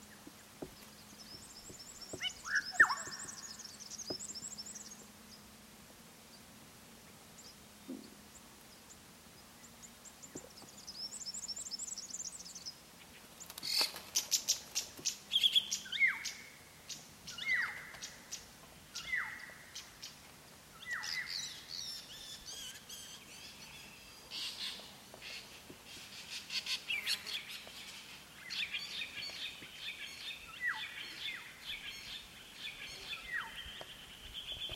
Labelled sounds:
Black-headed Oriole (Oriolus larvatus)
- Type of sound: song
- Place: Amahlathi Local Municipality, Amatole, Eastern Cape, South Africa
- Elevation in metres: 900
- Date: 2015-05-31 08:00